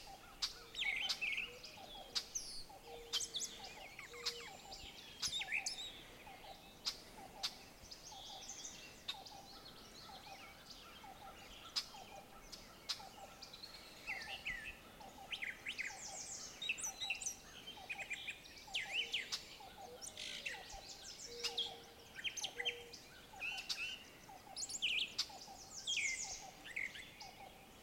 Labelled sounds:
Brown Thrasher (Toxostoma rufum)
- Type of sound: song
- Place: Starlight, Wayne, Pennsylvania, United States
- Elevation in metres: 480
- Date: 2013-06-09 06:30
- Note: Singing from the top of a small tree in a stand of second-growth at the edge of an old pasture